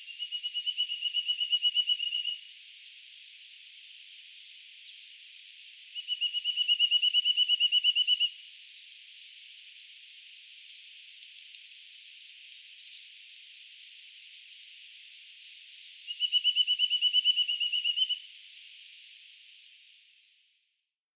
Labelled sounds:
Corsican Nuthatch (Sitta whiteheadi)
- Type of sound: song